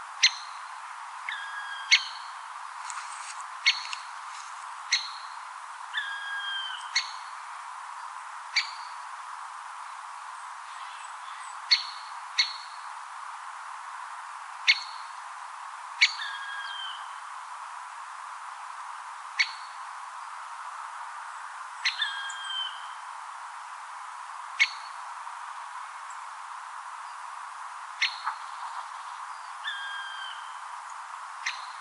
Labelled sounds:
Great Spotted Woodpecker (Dendrocopos major)
- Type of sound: call